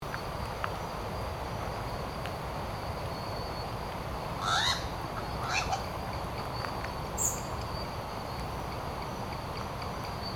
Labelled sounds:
White-necked Crow (Corvus leucognaphalus)
- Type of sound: song
- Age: adult
- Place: Paraiso Caño Hondo, Hato Mayor, Dominican Republic
- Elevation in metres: 20
- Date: 2022-02-04 10:00
- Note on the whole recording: About 20m away in lowland rainforest